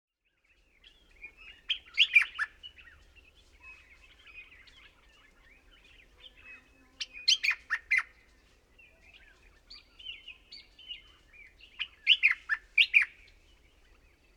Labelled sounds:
Dark-capped Bulbul (Pycnonotus tricolor)
- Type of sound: song
- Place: Makhado Local Municipality (near Louis Trichardt), Vhembe District Municipality, Limpopo, South Africa
- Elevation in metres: 1100
- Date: 2023-09-02 06:30